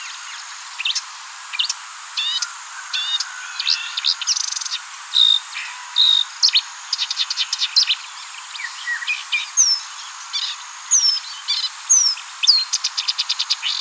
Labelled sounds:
Marsh Warbler (Acrocephalus palustris)
- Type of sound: song